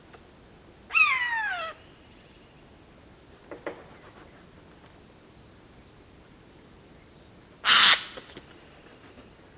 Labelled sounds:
Eurasian Jay (Garrulus glandarius)
- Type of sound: call
- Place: SAC Čičovské luhy, Slovakia
- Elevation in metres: 120
- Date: 2018-01-27 12:00